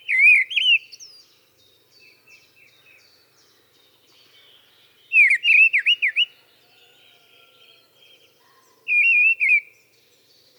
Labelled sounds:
Mistle Thrush (Turdus viscivorus)
- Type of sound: song